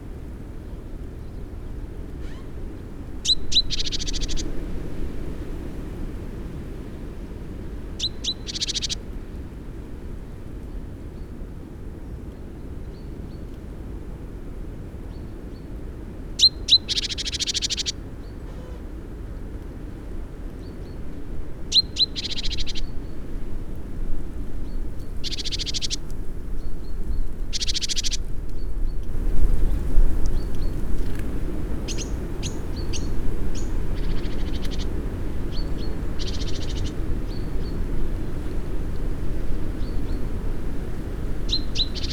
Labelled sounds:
Great Tit (Parus major)
- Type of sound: call